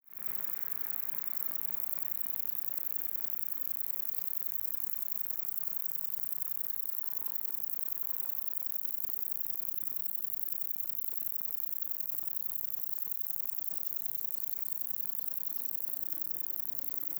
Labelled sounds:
Long-winged Conehead (Conocephalus fuscus)
- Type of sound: calling song
- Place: Cordes-sur-Ciel, Tarn, Occitanie, France
- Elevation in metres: 190
- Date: 2023-08-31 17:10
- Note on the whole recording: Same individual as XC826352. High-pass filtered. d100 + em258 module